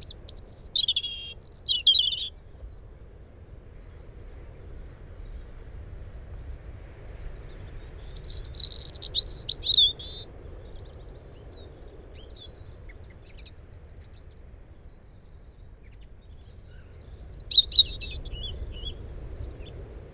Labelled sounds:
European Robin (Erithacus rubecula)
- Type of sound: song